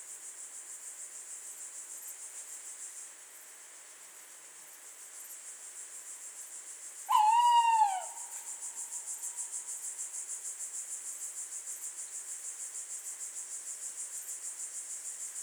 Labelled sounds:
Tawny Owl (Strix aluco)